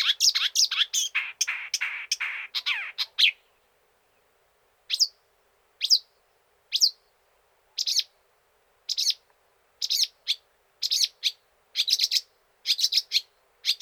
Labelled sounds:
Marsh Warbler (Acrocephalus palustris)
- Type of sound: song